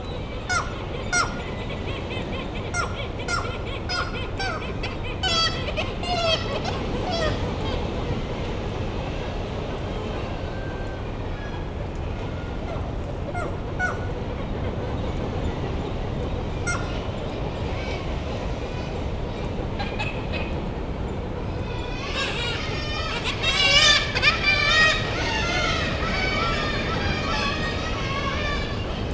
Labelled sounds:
Black-legged Kittiwake (Rissa tridactyla)